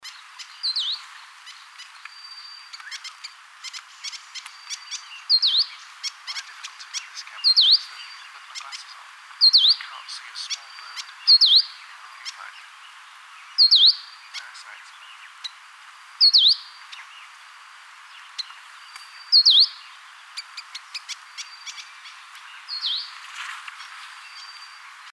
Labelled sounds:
Indochinese Yuhina (Staphida torqueola)
- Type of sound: call
- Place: Emei Feng, Fujian, China
- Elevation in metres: 950
- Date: 2014-05-14 08:20